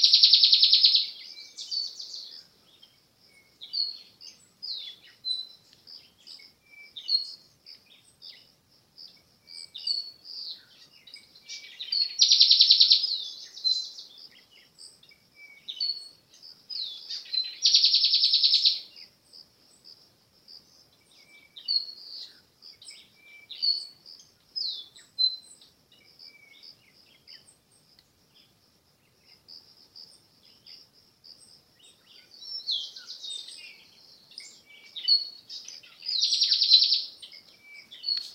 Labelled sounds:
House Wren (Troglodytes aedon)
- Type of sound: song